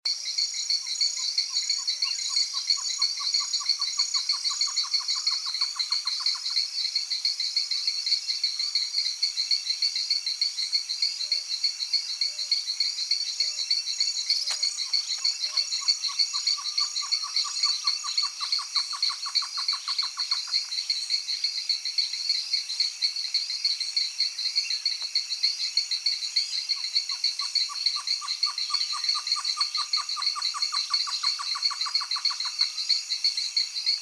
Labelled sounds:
Great Antshrike (Taraba major)
- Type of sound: song
- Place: Noaya, Madre de Dios, Peru
- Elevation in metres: 280
- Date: 2005-11-20 16:30
- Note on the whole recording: Probably response to playback from an unseen about 4-5m up in a patch of Guadua with some Cecropia poking through near road edge